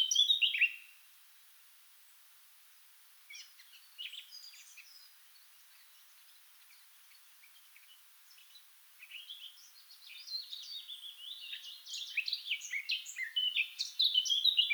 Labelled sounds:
Eurasian Blackcap (Sylvia atricapilla)